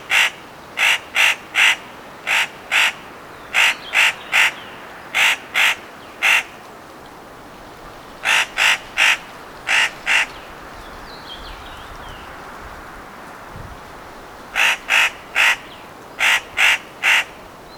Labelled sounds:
Spotted Nutcracker (Nucifraga caryocatactes)